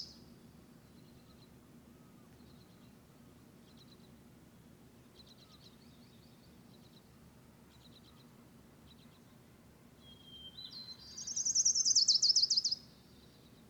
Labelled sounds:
Orange-crowned Warbler (Leiothlypis celata)
- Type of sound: song